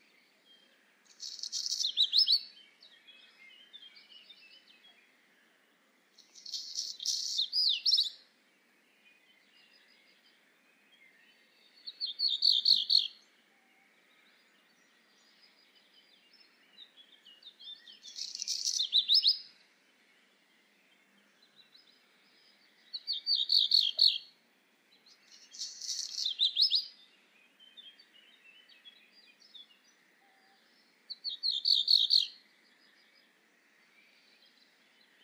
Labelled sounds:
Black Redstart (Phoenicurus ochruros)
- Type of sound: song